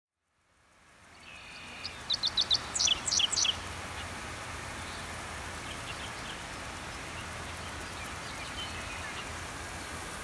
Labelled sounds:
Dickcissel (Spiza americana)
- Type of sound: song
- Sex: male
- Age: adult
- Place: St Vrain Rd, Boulder Cty, Colorado, United States
- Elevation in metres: 1600
- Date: 2021-06-30 17:58
- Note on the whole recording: Natural vocalization from a damp medium height grassy field. Birds 3, 4 & 5